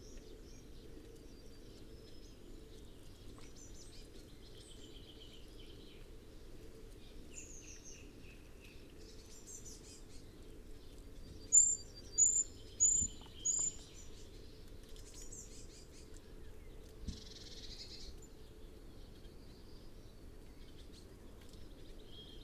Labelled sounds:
Eurasian Treecreeper (Certhia familiaris)
- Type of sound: call